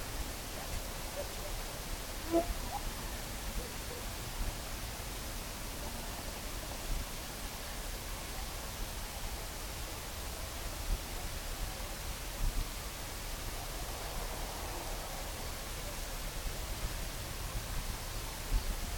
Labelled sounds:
Common Quail (Coturnix coturnix)